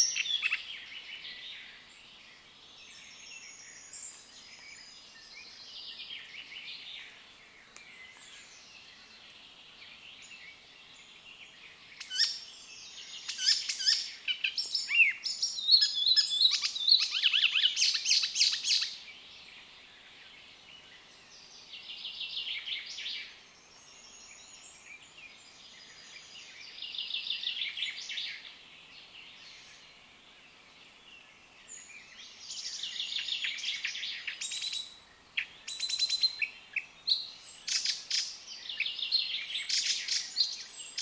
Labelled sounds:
Icterine Warbler (Hippolais icterina)
- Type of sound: song